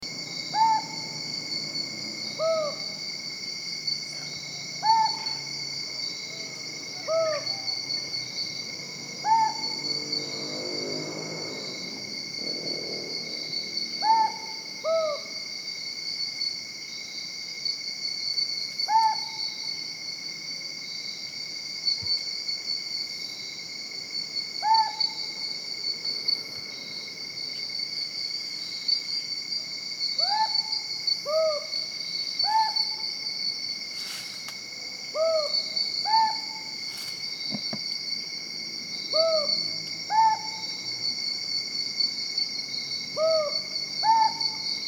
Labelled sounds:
Little Sumba Hawk-Owl (Ninox sumbaensis)
- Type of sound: duet, song, probably a duet
- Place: Km 70, Lewa-Waikabubak Hwy, Sumba, Indonesia
- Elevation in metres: 500
- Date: 2012-08-11 19:45